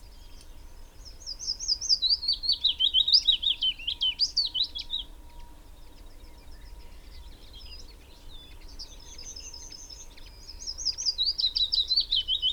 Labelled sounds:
Willow Warbler (Phylloscopus trochilus)
- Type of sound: song